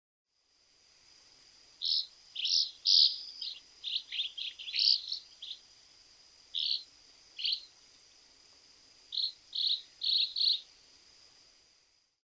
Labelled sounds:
Southern Rough-winged Swallow (Stelgidopteryx ruficollis)
- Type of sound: call
- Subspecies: ruficollis
- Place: Rio Carapari (arriba del dique Itiyuro), Tartagal, Salta, Argentina
- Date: 2005-03-23